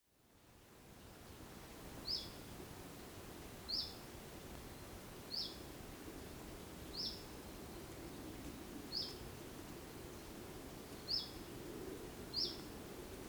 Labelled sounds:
Common Chiffchaff (Phylloscopus collybita)
- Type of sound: call
- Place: Naturpark Stromberg-Heuchelberg, Baden-Württemberg, Germany
- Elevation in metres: 260
- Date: 2017-09-16 14:49
- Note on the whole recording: Sweeoo call. Dense young oak forest. Common Chiffchaff (Phylloscopus collybita) sweeoo calls 2017